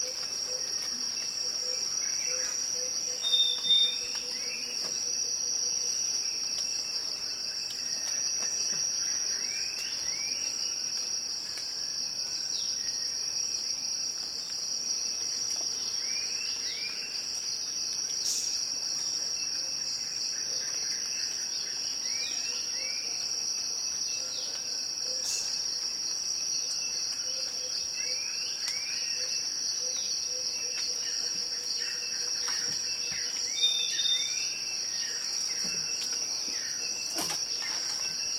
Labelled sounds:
Green Hylia (Hylia prasina)
- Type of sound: song
- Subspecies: prasina
- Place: Kakum NP (walkway), Ghana
- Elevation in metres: 220
- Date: 2017-11-24 06:15